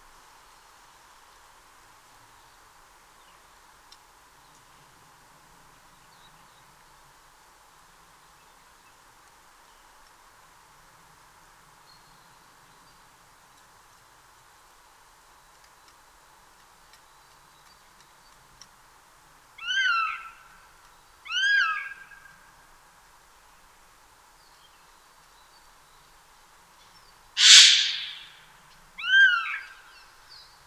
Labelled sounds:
Eurasian Jay (Garrulus glandarius)